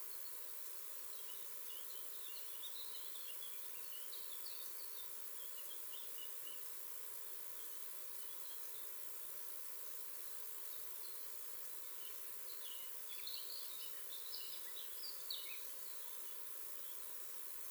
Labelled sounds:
Eurasian Blackcap (Sylvia atricapilla)
- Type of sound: song